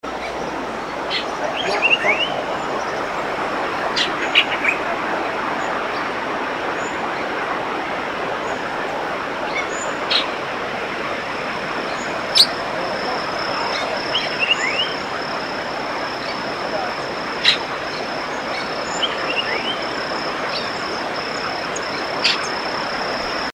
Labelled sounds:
Black-headed Saltator (Saltator atriceps)
- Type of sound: call, song
- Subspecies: atriceps
- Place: Rancho Naturalista, Costa Rica
- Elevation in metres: 950
- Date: 2014-01-07 15:30